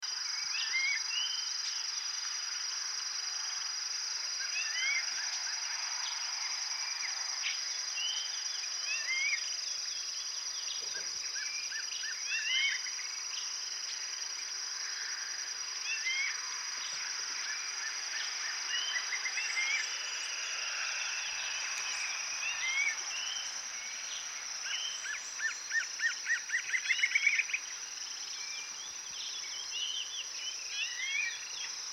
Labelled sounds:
Spectacled Thrush (Turdus nudigenis)
- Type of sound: call
- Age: adult
- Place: Caracaraí, Roraima, Brazil
- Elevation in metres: 50
- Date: 2022-01-10 06:51